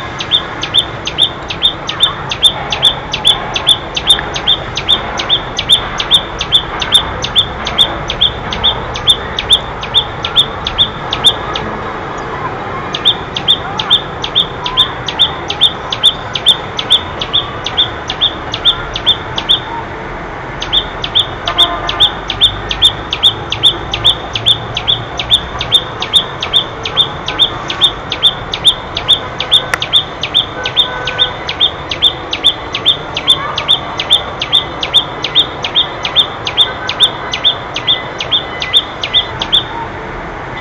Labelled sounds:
Common Tailorbird (Orthotomus sutorius)
- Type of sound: song